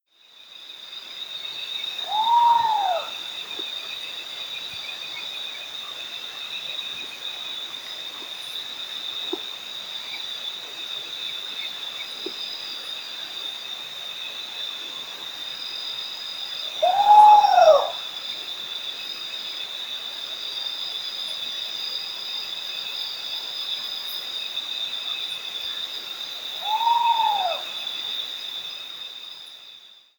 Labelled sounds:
Tawny-browed Owl (Pulsatrix koeniswaldiana)
- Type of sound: begging call, call, subsong
- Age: juvenile
- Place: departamento Oberá, Misiones, Argentina
- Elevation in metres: 300
- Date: 2020-02-28 23:35
- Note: Dos individuos vocalizando desde el borde de selva en un acceso vecinal. El área del registro se constituye en un ambiente abierto, campos, con selvas en galería, mogotes y una plantación de Té (Camelia sinensis) en sus cercanías